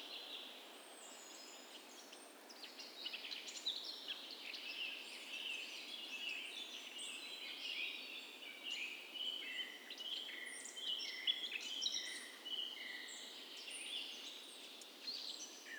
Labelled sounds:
Eurasian Blackcap (Sylvia atricapilla)